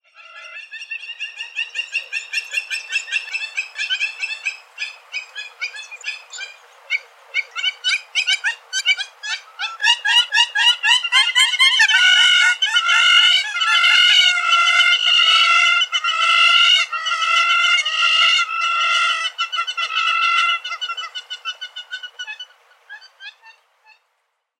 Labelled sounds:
Hamerkop (Scopus umbretta)
- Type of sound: call
- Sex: female, male
- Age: adult
- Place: City of Matlosana (near Klerksdorp), Southern DC, North West, South Africa
- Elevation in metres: 1300
- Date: 2021-12-23 15:00